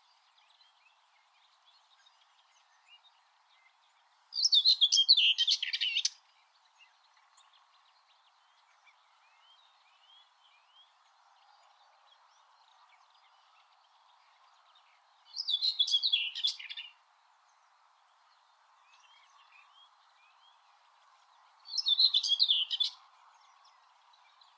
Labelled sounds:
Common Whitethroat (Curruca communis)
- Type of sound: song